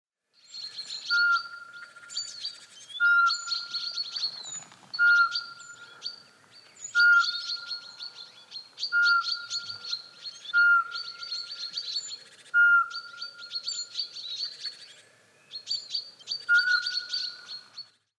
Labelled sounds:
Eurasian Pygmy Owl (Glaucidium passerinum)
- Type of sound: song
- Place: Östervåla area, Uppland, Sweden
- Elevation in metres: 50
- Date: 2012-03-31 06:30